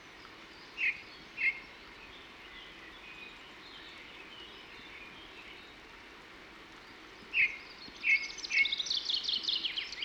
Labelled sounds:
Ring Ouzel (Turdus torquatus)
- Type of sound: slow song, song
- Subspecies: alpestris
- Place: Le Reposoir, Haute-Savoie, Auvergne-Rhône-Alpes, France
- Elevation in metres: 1600
- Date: 2020-06-10 07:00